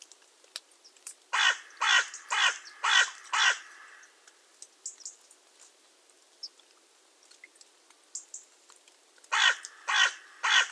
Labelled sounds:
Hooded Crow (Corvus cornix)
- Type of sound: call